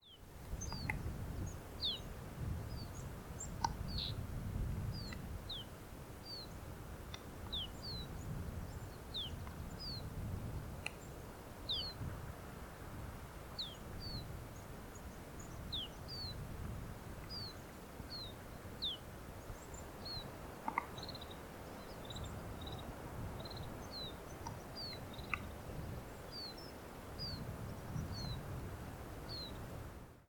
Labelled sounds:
Snow Bunting (Plectrophenax nivalis)
- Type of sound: flight call
- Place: Dursey Island, County Cork, Ireland
- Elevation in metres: 130
- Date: 2021-10-10 09:53
- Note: Some calls given in flight by at least one unseen Snow Bunting on a morning with lots of Meadow Pipits and smaller numbers of finches on the move, plus a Tree Pipit. At least three call types can be heard, predominantly a 'teu' call throughout, some rattle calls near the end and, a few seconds in, a buzzy call that apparently is not known from the otherwise similar-sounding Lapland Bunting (Magnus Robb pers. comm.). Some slight amplification, noise reduction and high pass filter below 600Hz applied, otherwise the recording is as made